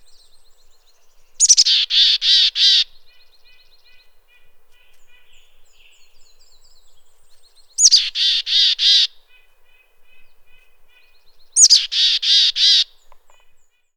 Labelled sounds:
Mountain Chickadee (Poecile gambeli)
- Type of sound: call